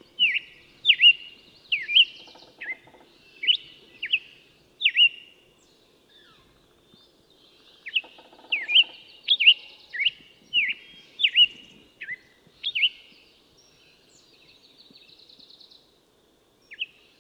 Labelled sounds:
Hepatic Tanager (Piranga hepatica)
- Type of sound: song